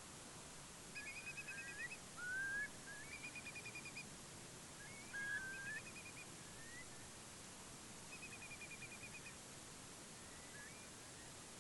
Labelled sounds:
Eurasian Curlew (Numenius arquata)
- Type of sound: nocturnal flight call